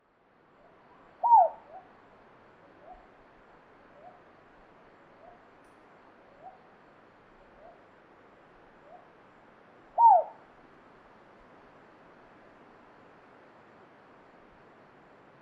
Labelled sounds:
Collared Scops Owl (Otus lettia)
- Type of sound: song
- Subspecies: lettia
- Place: Nam Pien Yorla Pa, Phou Khao Khouay NP, Vientiane Prefecture, Laos
- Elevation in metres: 460
- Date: 2024-02-18 05:45
- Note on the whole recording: Same as XC876437 and XC876438